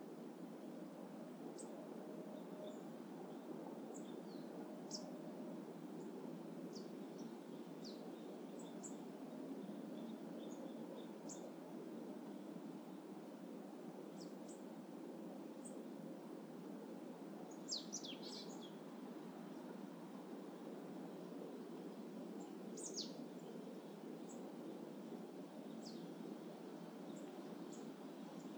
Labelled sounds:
Marsh Tit (Poecile palustris)
- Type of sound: call